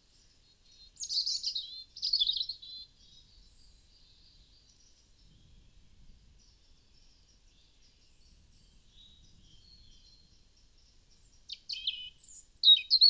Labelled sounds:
European Robin (Erithacus rubecula)
- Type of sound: song